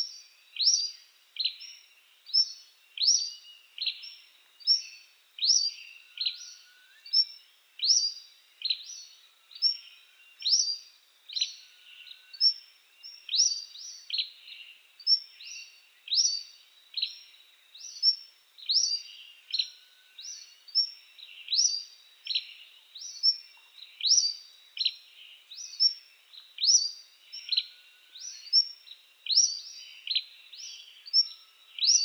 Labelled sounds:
Cordilleran Flycatcher (Empidonax occidentalis)
- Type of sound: dawn song